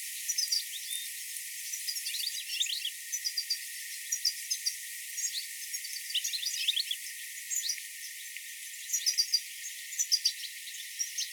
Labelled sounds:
European Goldfinch (Carduelis carduelis)
- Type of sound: call